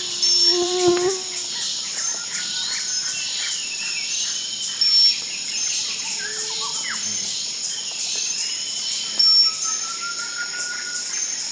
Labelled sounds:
Thicket Antpitta (Hylopezus dives)
- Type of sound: song